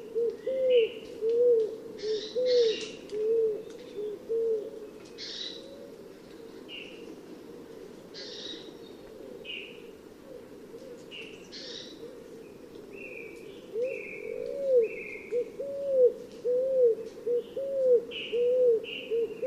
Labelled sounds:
Red-bellied Fruit Dove (Ptilinopus greyi)
- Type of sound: song